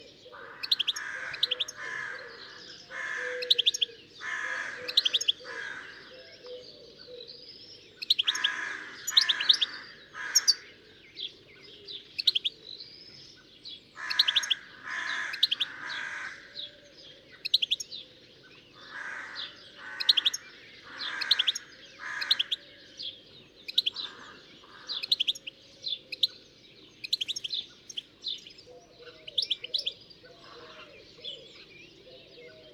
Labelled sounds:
European Goldfinch (Carduelis carduelis)
- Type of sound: call
- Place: Chassey, Côte-d'Or, Bourgogne-Franche-Comté, France
- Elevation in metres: 360
- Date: 2020-05-21 12:10